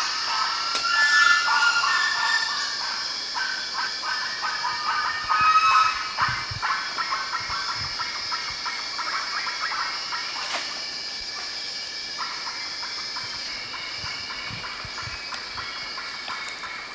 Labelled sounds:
Cauca Guan (Penelope perspicax)
- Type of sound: alarm call